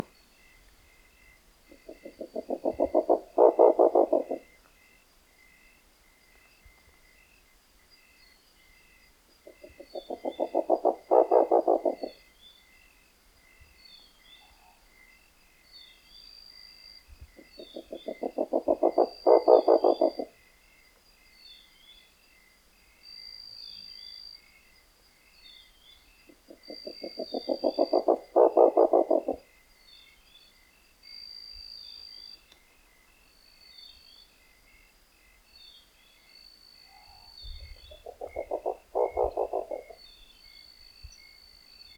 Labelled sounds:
Rusty-barred Owl (Strix hylophila)
- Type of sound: song
- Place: Serra Negra, São Paulo, Brazil
- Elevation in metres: 1000
- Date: 2018-08-25 21:30